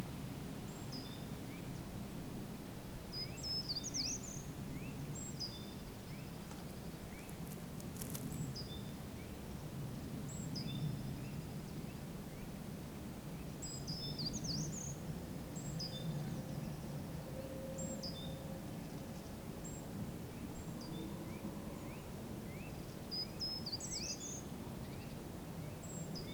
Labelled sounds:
Short-toed Treecreeper (Certhia brachydactyla)
- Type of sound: song
- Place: Naturpark Stromberg-Heuchelberg, Baden-Württemberg, Germany
- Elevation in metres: 380
- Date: 2017-03-03 15:45